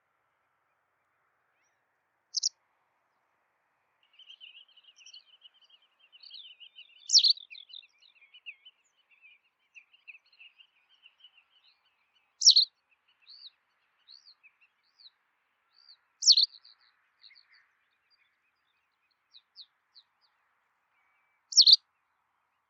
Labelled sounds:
White Wagtail (Motacilla alba)
- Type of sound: call